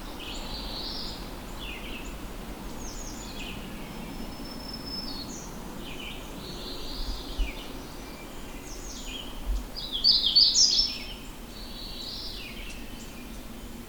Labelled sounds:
Magnolia Warbler (Setophaga magnolia)
- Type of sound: song